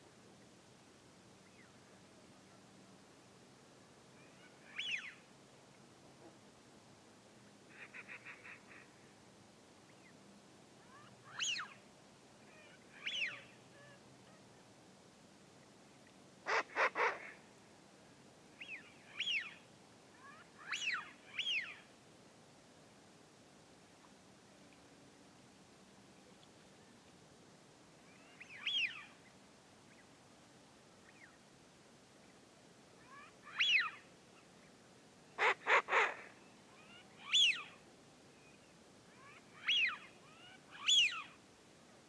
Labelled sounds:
Eurasian Wigeon (Mareca penelope)
- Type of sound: call
- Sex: female, male
- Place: Barleycove, County Cork, Ireland
- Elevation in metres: 0
- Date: 2022-12-15 08:00